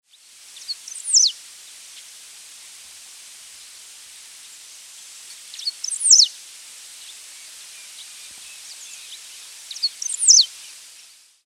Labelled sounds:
Pampa Finch (Embernagra platensis)
- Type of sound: song
- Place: Uruguay Alrededores de Lascano, Rocha, Uruguay
- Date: 2004-09-19